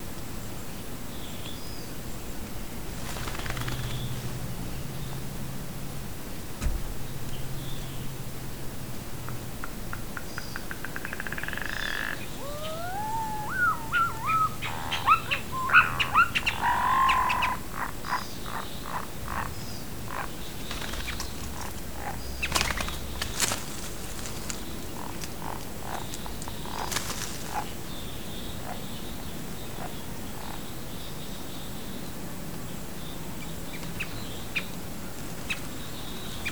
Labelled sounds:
Madagascar Green Pigeon (Treron australis)
- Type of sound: song
- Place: Northeast Montagne des Français, Madagascar
- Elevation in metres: 140
- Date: 2021-06-21 17:10
- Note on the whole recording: Whole flock of ~8 birds feeding in a fruiting fig tree